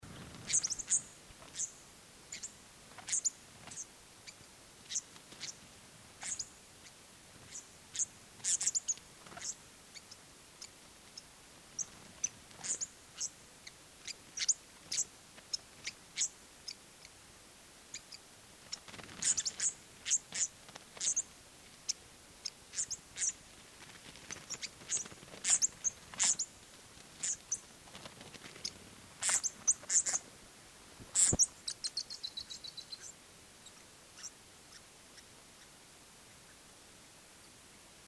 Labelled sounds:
Scale-throated Earthcreeper (Upucerthia dumetaria)
- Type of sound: fight
- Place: Embalse El Yeso, Chile
- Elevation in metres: 2500
- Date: 2012-09-21 09:00
- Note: Two fighting for territory; Bandurrilla